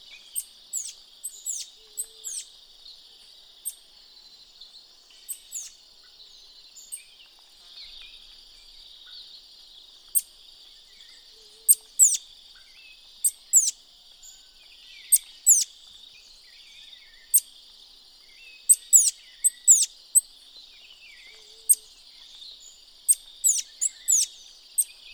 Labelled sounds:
Buff-bellied Tanager (Thlypopsis inornata)
- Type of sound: dawn song